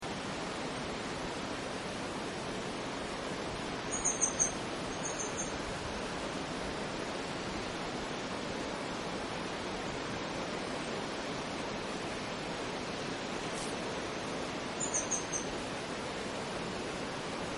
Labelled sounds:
Golden-backed Mountain Tanager (Cnemathraupis aureodorsalis)
- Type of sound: call
- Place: Bosque Unchog, Huanuco, Peru
- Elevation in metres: 3250
- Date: 2006-06-07 08:30
- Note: Calls 2-4 notes